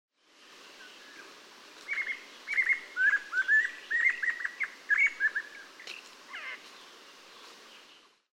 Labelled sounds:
Greater Necklaced Laughingthrush (Pterorhinus pectoralis)
- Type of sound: call
- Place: Eagle Nest, Sessni area and lower, Arrunachal Pradesh, India
- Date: 2018-04-02 09:00
- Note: Presumably this species and not Lesser Nl. LT. based on voice